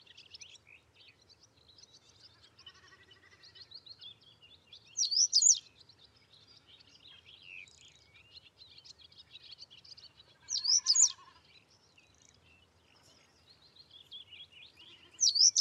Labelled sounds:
Citrine Wagtail (Motacilla citreola)
- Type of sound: song